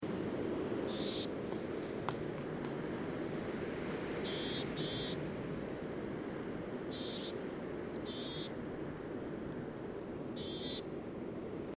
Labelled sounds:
Willow Tit (Poecile montanus)
- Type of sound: call
- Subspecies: kleinschmidti
- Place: Buttermere, Hampshire, England, United Kingdom
- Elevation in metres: 220
- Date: 2020-02-11 15:30